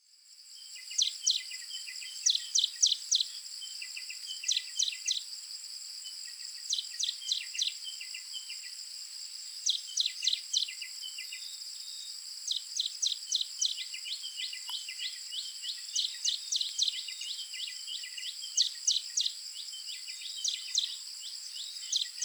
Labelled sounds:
Rufescent Prinia (Prinia rufescens)
- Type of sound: song
- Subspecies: beavani
- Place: Hillside Lodge, Ban Xiang, Luang Prabang, Laos
- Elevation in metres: 550
- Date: 2021-04-11 17:30